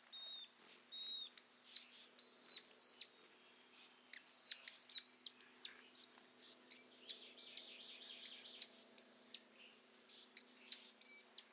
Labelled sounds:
Northern Beardless Tyrannulet (Camptostoma imberbe)